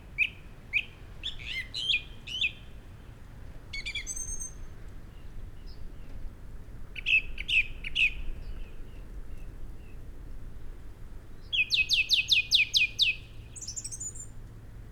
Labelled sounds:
Song Thrush (Turdus philomelos)
- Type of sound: song